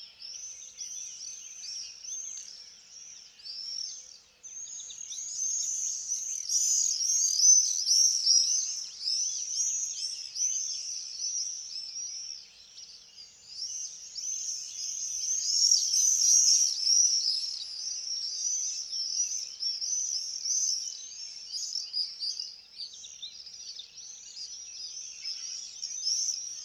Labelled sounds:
Common Swift (Apus apus)
- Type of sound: flight call